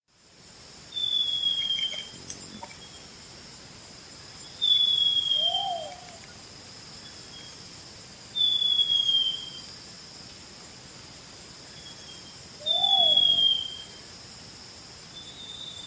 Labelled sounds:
Collared Gnatwren (Microbates collaris)
- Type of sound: song
- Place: camp Aya, Trinité Nature Reserve, French Guiana
- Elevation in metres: 150
- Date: 2015-11-05 07:30
- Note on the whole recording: noise reduced